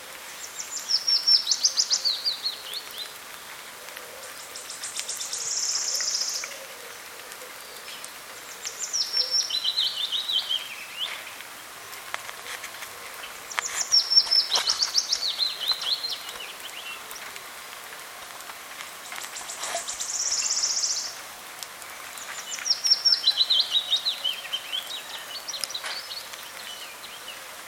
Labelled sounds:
Willow Warbler (Phylloscopus trochilus)
- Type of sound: song
- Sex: male
- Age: adult
- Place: Montpellier, Hérault, Occitanie, France
- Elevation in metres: 40
- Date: 2023-05-21 07:32
- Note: during a migratory stop